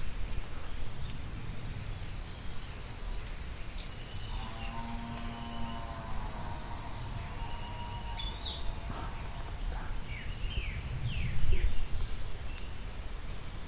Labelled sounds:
Striolated Manakin (Machaeropterus striolatus)
- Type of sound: song